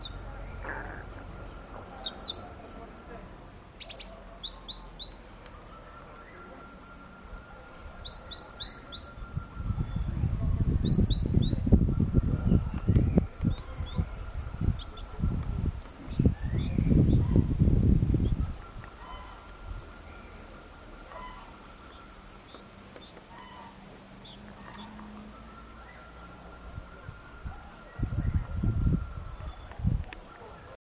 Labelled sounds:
Great Tit (Parus major)
- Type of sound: song